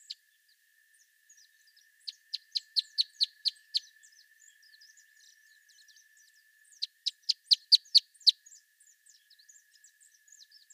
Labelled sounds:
Bolivian Earthcreeper (Tarphonomus harterti)